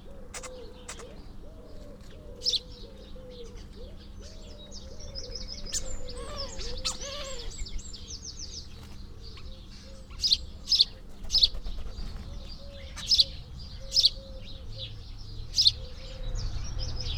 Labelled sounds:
Common Starling (Sturnus vulgaris)